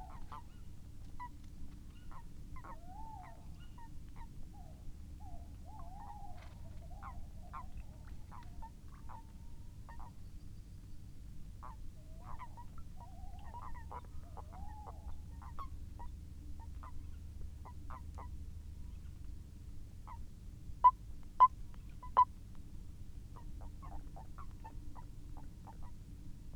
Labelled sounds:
Common Toad (Bufo bufo)
- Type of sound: advertisement call